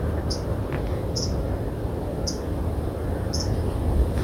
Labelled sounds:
Arctic Warbler (Phylloscopus borealis)
- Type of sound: call
- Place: Poull Brac (Ouessant), Finistère, Bretagne, France
- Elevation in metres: 20
- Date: 2022-10-27 11:30
- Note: wow